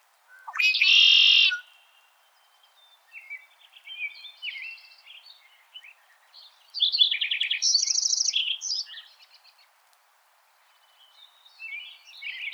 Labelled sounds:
Lincoln's Sparrow (Melospiza lincolnii)
- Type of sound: song